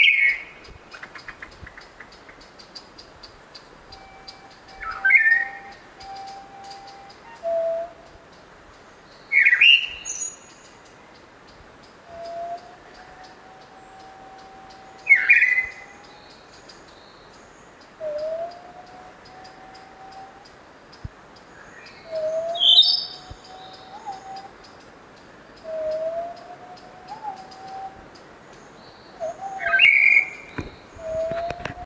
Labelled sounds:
Amami Thrush (Zoothera major)
- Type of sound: song